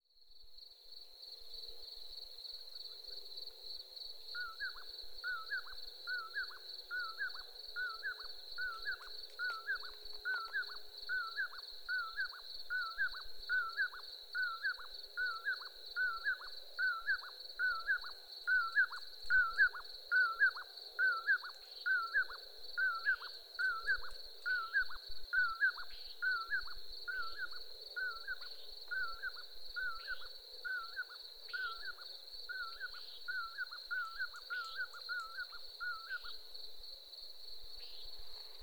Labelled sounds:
Common Poorwill (Phalaenoptilus nuttallii)
- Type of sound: song
- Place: Little Firehole Road, Flaming Gorge NRA, Wyoming, United States
- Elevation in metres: 1645
- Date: 2008-06-28 21:26
- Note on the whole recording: Unfortunately, the focus moves about in this recording because I could not tell where the sound was coming from: down in the canyon or across on the opposite rim. It turns out to have been down in the canyon